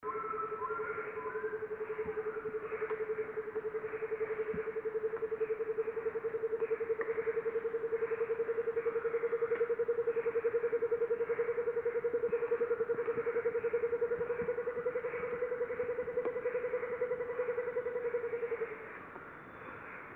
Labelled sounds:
White-fronted Scops Owl (Otus sagittatus)
- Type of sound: song
- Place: Kaeng Krachan National Park, Ban Krang, KM 15-18, Phetchaburi, Thailand
- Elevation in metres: 320
- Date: 2015-02-02 05:00